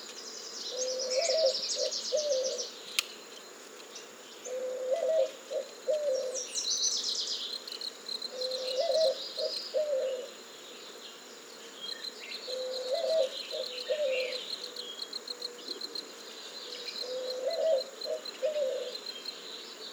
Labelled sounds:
White-winged Dove (Zenaida asiatica)
- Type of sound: song